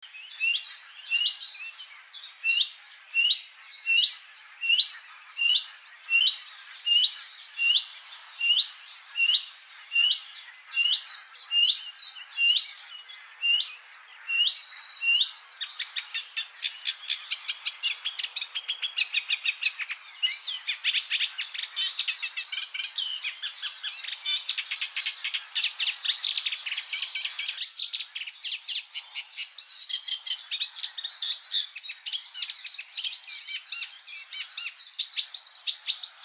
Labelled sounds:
Eurasian Reed Warbler (Acrocephalus scirpaceus)
- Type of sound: song
- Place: Greune Stee, Borkum, Niedersachsen, Germany
- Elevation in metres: 0
- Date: 2019-05-19 06:51
- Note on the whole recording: Sings with interesting imitations. Even the Willow-Warbler-calls at beginning are very probably imitations (though a Fitis sings in the background). The most interesting passage is that from 2:57